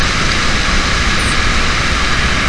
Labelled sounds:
Savannah Sparrow (Passerculus sandwichensis)
- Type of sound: flight call
- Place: Trempealeau, Wisconsin flight call recording station, United States
- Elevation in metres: 204
- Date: 2010-04-15 03:35
- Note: Nocturnal flight call recorded using automated flower pot microphone with Knowles element. Riparian forest-edge habitat